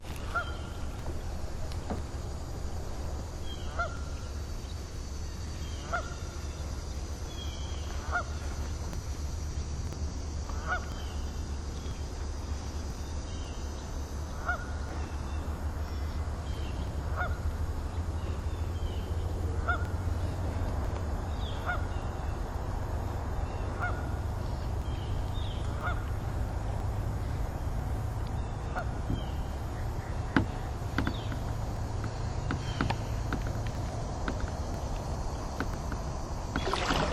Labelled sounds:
Canada Goose (Branta canadensis)
- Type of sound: call
- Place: Croton River, Croton, New York, United States
- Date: 2010-08-24 15:30